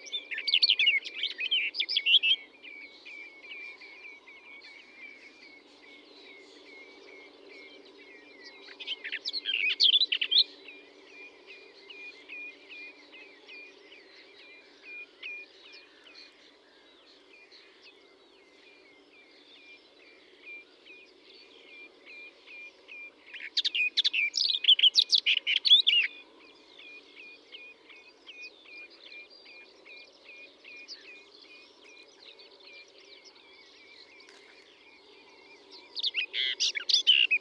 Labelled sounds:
Barred Warbler (Curruca nisoria)
- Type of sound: song